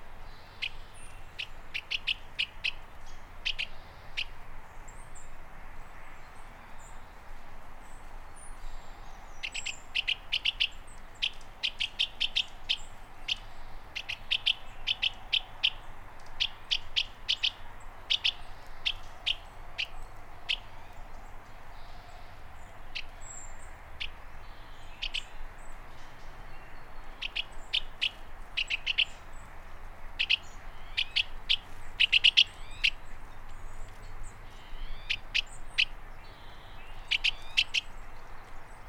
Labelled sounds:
Bewick's Wren (Thryomanes bewickii)
- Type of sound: call